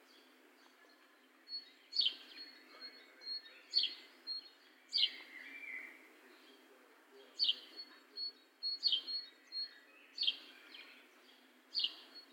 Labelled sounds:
House Sparrow (Passer domesticus)
- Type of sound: call